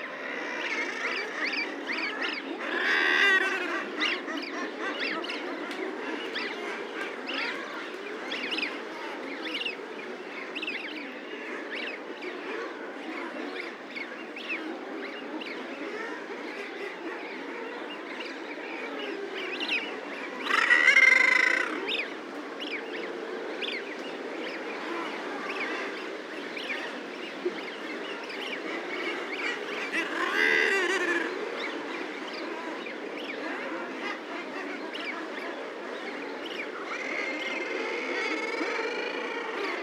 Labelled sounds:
Common Murre (Uria aalge)
- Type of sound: call